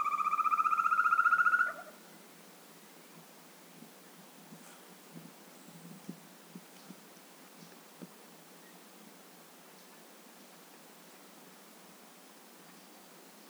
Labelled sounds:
Rufous-tailed Antthrush (Chamaeza ruficauda)
- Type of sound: song